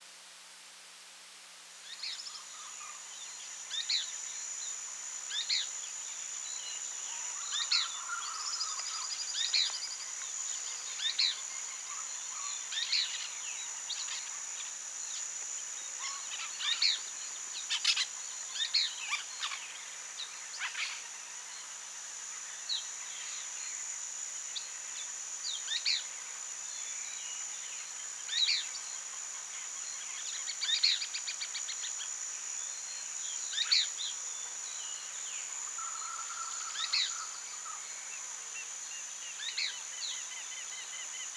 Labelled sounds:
Pale-breasted Spinetail (Synallaxis albescens)
- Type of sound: song
- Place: Finca La Bretaña, Vereda Guaracuara, San Luis de Palenque, Casanare, Colombia
- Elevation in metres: 190
- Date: 2012-07-09 08:30
- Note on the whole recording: Sabana.Reference:OHMJPLB2152